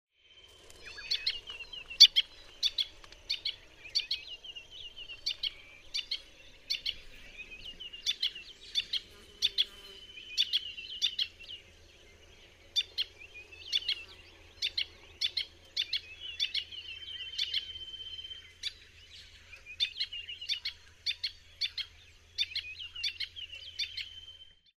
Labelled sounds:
Trilling Cisticola (Cisticola woosnami)
- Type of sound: call
- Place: Queen Elizabeth National Park, Uganda
- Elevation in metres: 1000
- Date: 2022-06-24 07:00